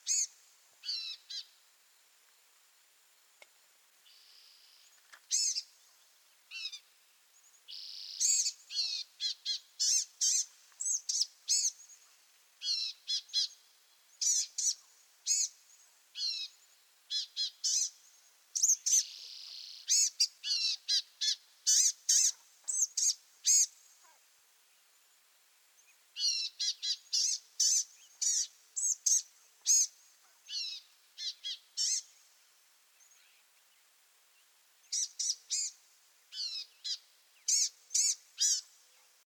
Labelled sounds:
Blue-grey Gnatcatcher (Polioptila caerulea)